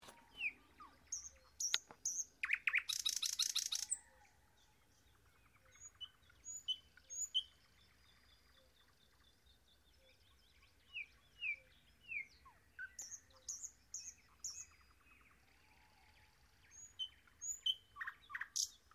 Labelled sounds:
Thrush Nightingale (Luscinia luscinia)
- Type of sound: song
- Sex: male
- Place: Grajewo (near Kapice), grajewski, podlaskie, Poland
- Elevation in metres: 110
- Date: 2017-05-13 20:30